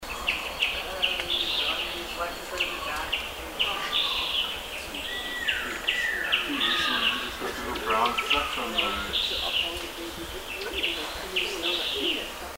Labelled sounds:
Malagasy Bulbul (Hypsipetes madagascariensis)
- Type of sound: call, song
- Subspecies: madagascariensis
- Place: Andasibe, Perinet, Toamasina, Madagascar
- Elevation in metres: 950
- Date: 2013-11-04 09:00